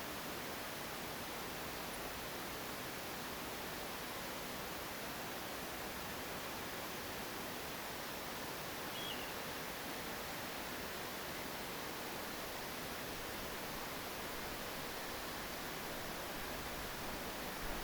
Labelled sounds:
Water Rail (Rallus aquaticus)
- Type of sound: nocturnal flight call